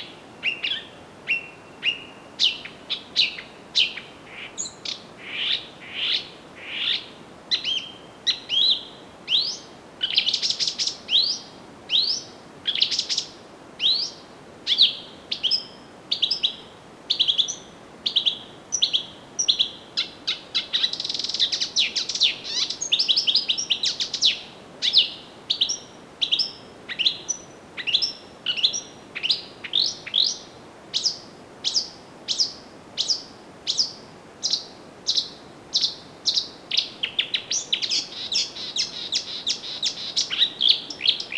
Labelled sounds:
Marsh Warbler (Acrocephalus palustris)
- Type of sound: song